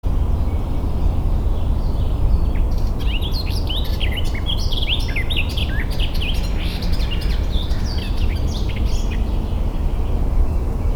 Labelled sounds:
Garden Warbler (Sylvia borin)
- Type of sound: song
- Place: Cheboksary, gorod Cheboksary, Республика Чувашская - Чувашия, Russian Federation
- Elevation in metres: 190
- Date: 2016-05-14 08:00